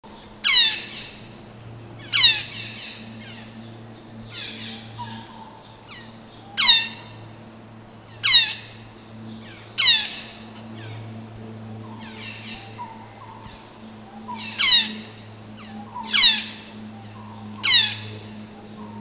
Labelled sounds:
Red-breasted Parakeet (Psittacula alexandri)
- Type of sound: flight call
- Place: Entrance Road, Sakaerat Environmental Research Station, Thailand
- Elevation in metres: 360
- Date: 2014-03-11 16:30
- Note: Several birds high up in trees